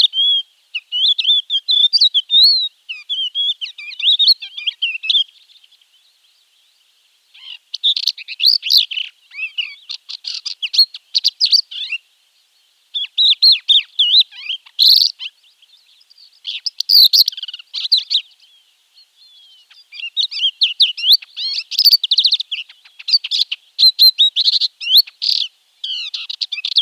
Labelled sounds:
Thekla's Lark (Galerida theklae)